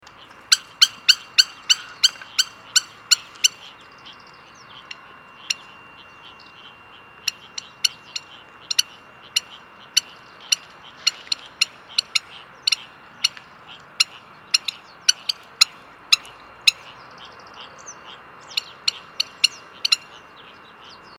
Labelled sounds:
Spur-winged Lapwing (Vanellus spinosus)
- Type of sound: call
- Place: Lake Beseka, Oromia, Ethiopia
- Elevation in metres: 950
- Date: 2015-12-12